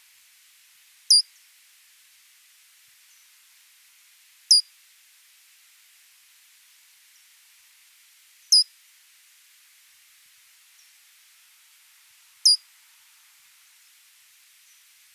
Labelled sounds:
White-bearded Helmetcrest (Oxypogon lindenii)
- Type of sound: song